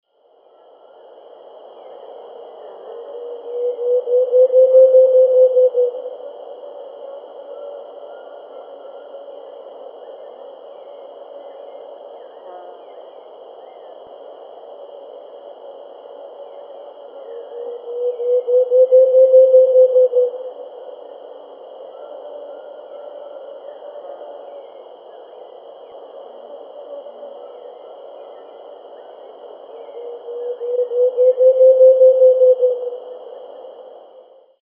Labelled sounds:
Variegated Antpitta (Grallaria varia)
- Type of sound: song
- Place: Reserva Arroyo Blanco-Las Ni–as, Amambay, Paraguay
- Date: 2000-10-29